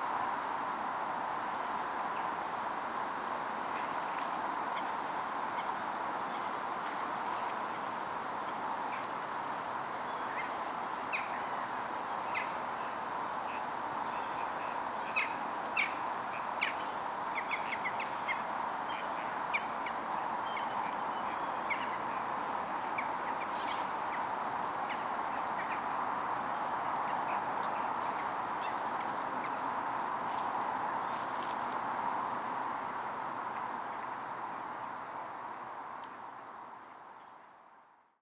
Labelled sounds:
Black-headed Gull (Chroicocephalus ridibundus)